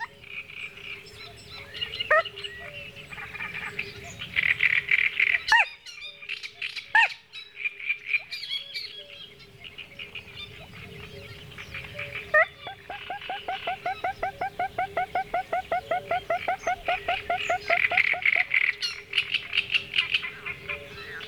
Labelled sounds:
Little Crake (Zapornia parva)